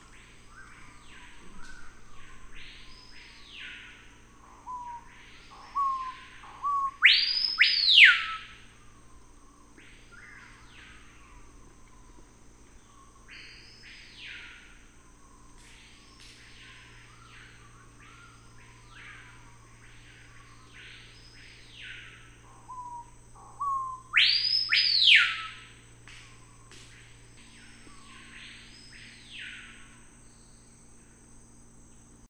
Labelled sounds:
Screaming Piha (Lipaugus vociferans)
- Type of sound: song